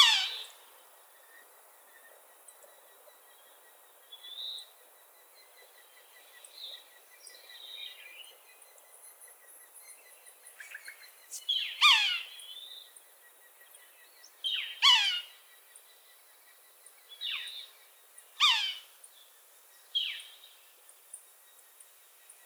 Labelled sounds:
Red-naped Sapsucker (Sphyrapicus nuchalis)
- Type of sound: alarm call